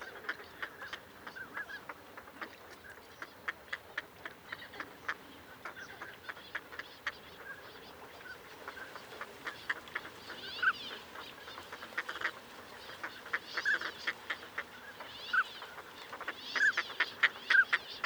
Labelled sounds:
Northern Pintail (Anas acuta)
- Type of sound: call